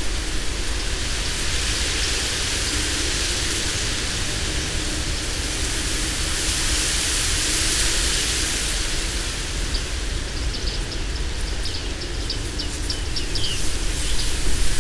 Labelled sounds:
Bearded Reedling (Panurus biarmicus)
- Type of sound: call